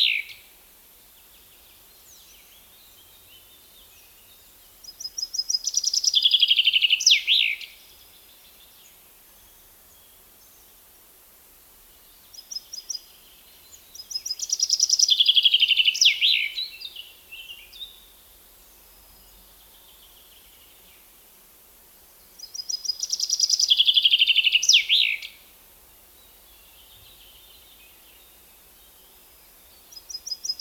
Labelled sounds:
Common Chaffinch (Fringilla coelebs)
- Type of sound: song